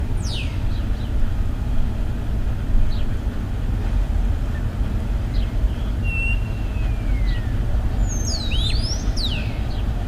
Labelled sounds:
Spotless Starling (Sturnus unicolor)
- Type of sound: call
- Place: São Nicolau (near Lisboa), Lisbon, Lisboa, Portugal
- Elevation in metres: 10
- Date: 2022-04-24 09:02